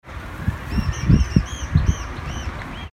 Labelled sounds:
Chilean Elaenia (Elaenia chilensis)
- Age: adult
- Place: PD1309-Luis Valenzuela / Esq. Arturo Gordon (near Macul), Santiago, Región Metropolitana, Chile
- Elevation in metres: 550
- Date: 2019-10-22 11:00
- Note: Vocalización emitida en proceso de corteo